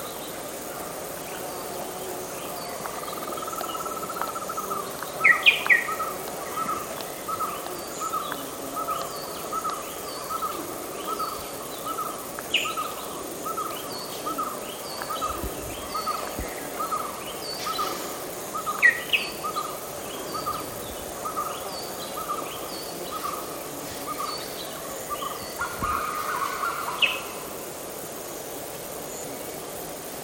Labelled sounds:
White-cheeked Barbet (Psilopogon viridis)
- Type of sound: song
- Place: Tamhini, Pune, India
- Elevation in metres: 600
- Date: 2011-04-09 18:49